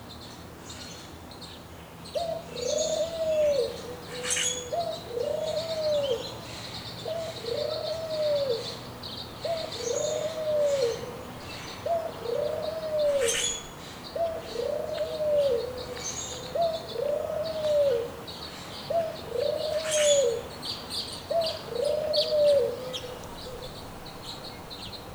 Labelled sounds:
African Collared Dove (Streptopelia roseogrisea)
- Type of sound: song
- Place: Lafayette, Boulder, Colorado, United States
- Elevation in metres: 1600
- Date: 2015-04-29 09:51